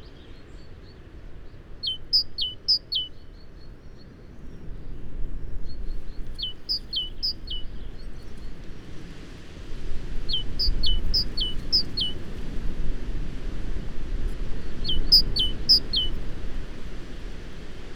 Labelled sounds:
Great Tit (Parus major)
- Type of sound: song